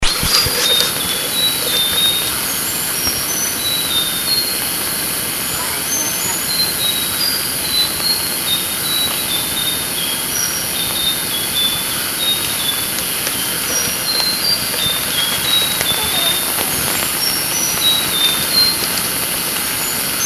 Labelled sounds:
Northern Nightingale-Wren (Microcerculus philomela)
- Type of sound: song
- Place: La Tirimbina Biological Station, La Virgen de Sarapiqui, Heredia, Costa Rica
- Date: 2006-04-01 10:30